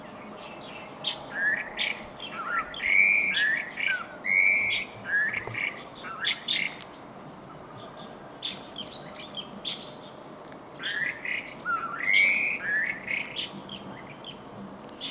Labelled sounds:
Taiwan Scimitar Babbler (Pomatorhinus musicus)
- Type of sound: duet
- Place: Jiji Township, Taiwan
- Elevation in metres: 260
- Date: 2020-09-25 08:00